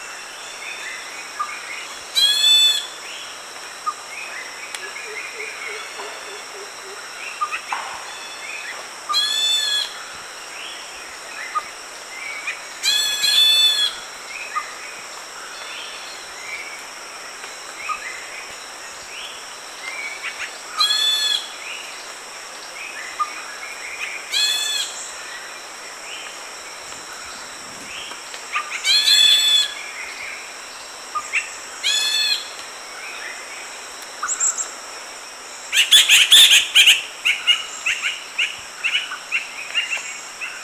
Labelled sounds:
Square-tailed Bulbul (Hypsipetes ganeesa)
- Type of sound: call
- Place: Kudawa town, Ratnapura, Sabaragamuwa Province, Sri Lanka
- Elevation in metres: 300
- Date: 2007-03-03 08:00